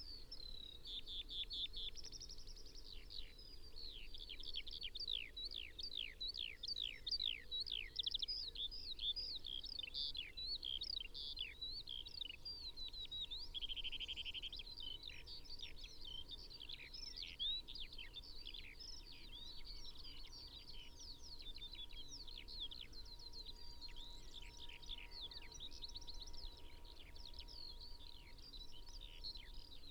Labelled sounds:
Eurasian Skylark (Alauda arvensis)
- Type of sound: song